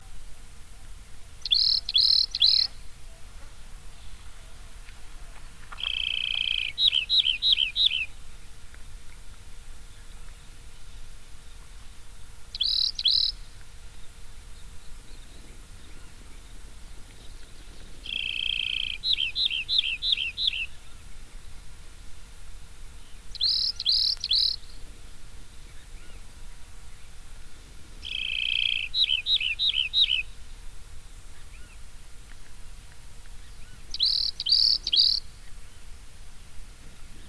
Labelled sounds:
Rock Wren (Salpinctes obsoletus)
- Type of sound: song
- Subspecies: neglectus
- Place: Teotitlan, Oaxaca, Mexico
- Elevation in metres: 1500
- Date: 2001-03-21 11:00
- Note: ID certainty 100%. (Archiv. tape 126 side A track 16 seq. B)